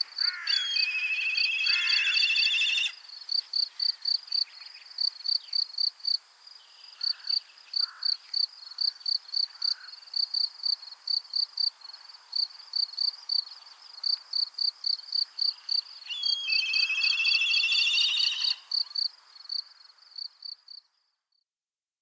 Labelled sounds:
Black Kite (Milvus migrans)
- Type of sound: call